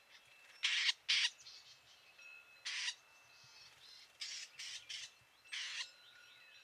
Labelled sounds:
Red-backed Shrike (Lanius collurio)
- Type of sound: alarm call
- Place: Arrondissement de Montbard (near Chassey), Côte-d'Or, Bourgogne-Franche-Comté, France
- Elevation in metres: 340
- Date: 2023-07-22 07:00